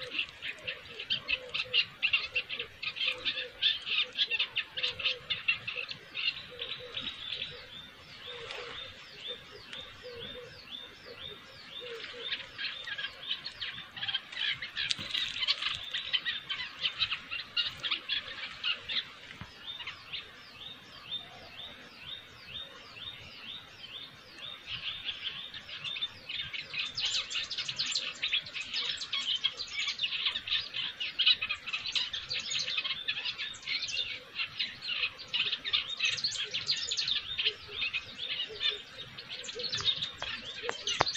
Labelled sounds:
Marsh Warbler (Acrocephalus palustris)
- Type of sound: call, song
- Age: adult
- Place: Mandegee farm, oloitoktok, Kenya
- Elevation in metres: 1500
- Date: 2022-01-18 17:02
- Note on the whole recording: singing in between branches